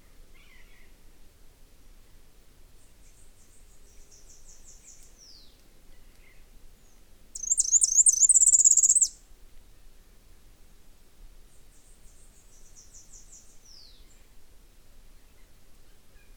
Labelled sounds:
Tropical Parula (Setophaga pitiayumi)
- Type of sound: song